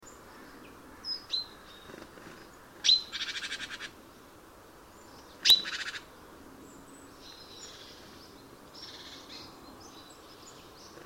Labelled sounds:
Great Tit (Parus major)
- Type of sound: call
- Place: Saint-Albin-de-Vaulserre, Isère, Auvergne-Rhône-Alpes, France
- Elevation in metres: 320
- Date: 2019-01-01 08:00